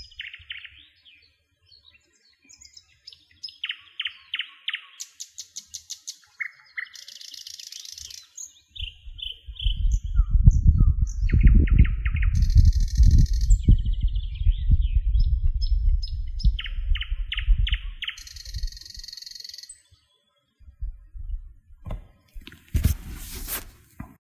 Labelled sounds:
Thrush Nightingale (Luscinia luscinia)
- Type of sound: song